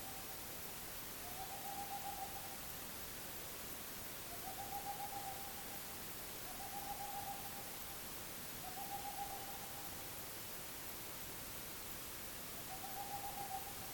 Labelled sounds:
Boreal Owl (Aegolius funereus)